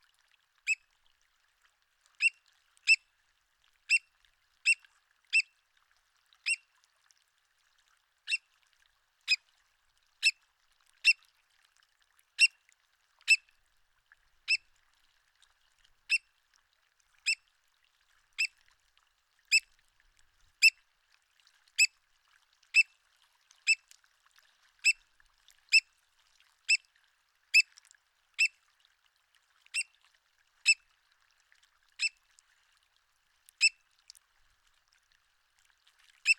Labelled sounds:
American Oystercatcher (Haematopus palliatus)
- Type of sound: alarm call